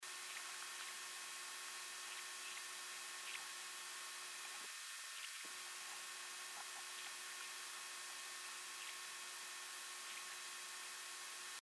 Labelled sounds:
Arabian Lark (Eremalauda eremodites)
- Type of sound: call
- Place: Hegra, AlUla, Al Madinah Province, Saudi Arabia
- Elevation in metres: 950
- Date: 2021-12-12 08:02
- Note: Same pair as XC732458, on ground